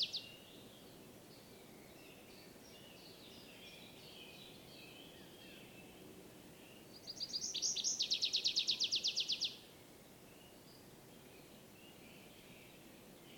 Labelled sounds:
Tree Pipit (Anthus trivialis)
- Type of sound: song